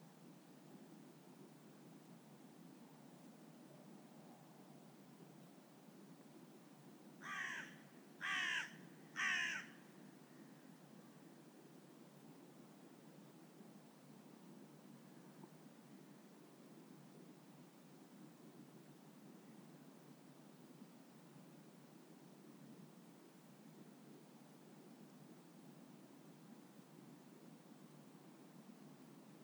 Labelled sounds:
Carrion Crow (Corvus corone)
- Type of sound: call
- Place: Bobingen / Schwettinger -in Bayern, Germany
- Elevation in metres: 516
- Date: 2020-11-01